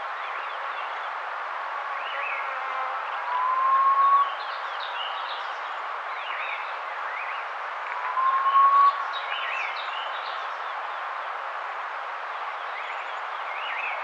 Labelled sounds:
Hill Partridge (Arborophila torqueola)
- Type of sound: song